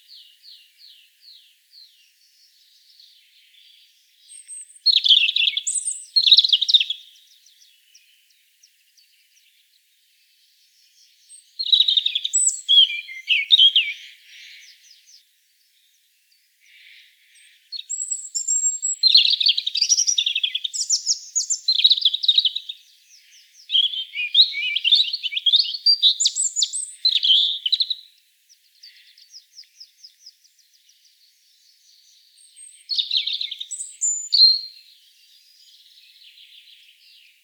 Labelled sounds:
European Robin (Erithacus rubecula)
- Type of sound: song